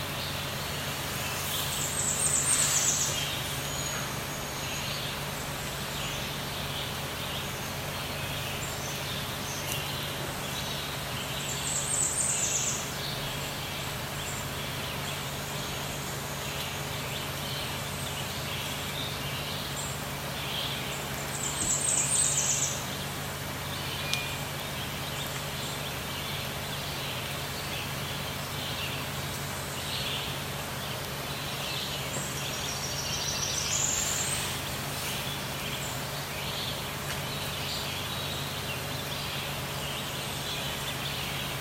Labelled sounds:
Blackburnian Warbler (Setophaga fusca)
- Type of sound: song
- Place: Curtis S. Read Scout Reservation, Brant Lake, New York, United States
- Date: 2019-07-30 08:00